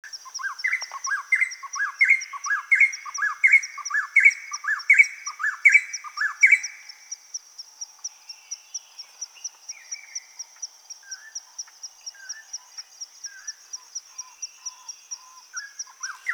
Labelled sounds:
White-browed Robin-Chat (Cossypha heuglini)
- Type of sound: song
- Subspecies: heuglini
- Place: below KasKaswerere, Nyika NP, Rumphi, Northern Region, Malawi
- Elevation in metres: 1600
- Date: 2015-12-02 17:55